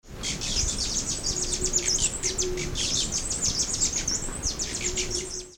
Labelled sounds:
Tyrian Metaltail (Metallura tyrianthina)
- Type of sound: chase calls
- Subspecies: quitensis
- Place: Imbabura: 10 km NW Cuellaje, Cord. de Toisan, Ecuador
- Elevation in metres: 3200
- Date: 1991-09-16 6:30